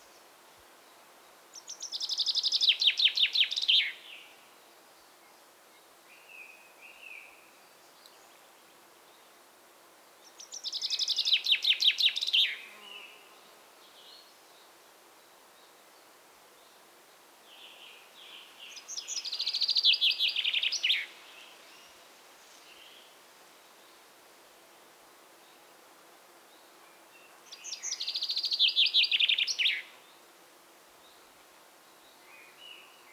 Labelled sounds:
Common Chaffinch (Fringilla coelebs)
- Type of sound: song